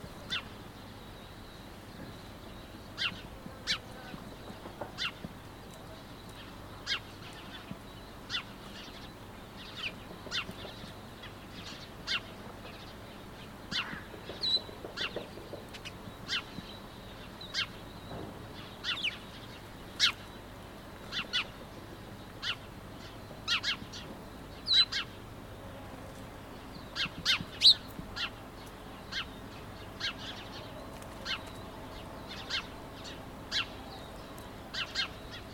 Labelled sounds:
House Sparrow (Passer domesticus)
- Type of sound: call
- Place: Dhofar Governorate, Oman
- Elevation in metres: 160
- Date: 2023-10-28 13:00